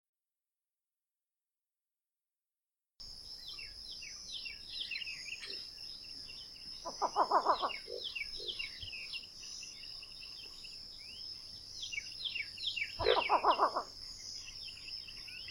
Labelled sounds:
Least Bittern (Ixobrychus exilis)
- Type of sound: song
- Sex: male
- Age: adult
- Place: Mallory Swamp, Lafayette County, Florida, United States
- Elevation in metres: 20
- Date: 2021-05-10 07:00
- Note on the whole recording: Bird was vocalizing from known breeding location in fresh water Marsh. Silence generated at beginning and end, normalized and minimal noise reduction in Audacity